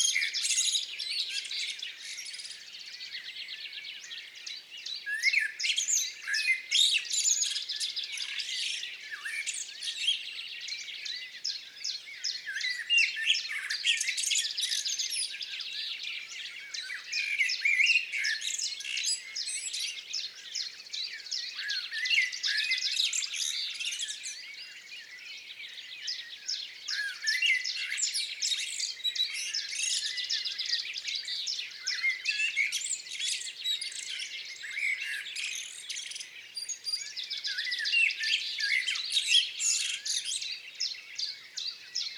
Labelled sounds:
Common Blackbird (Turdus merula)
- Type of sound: song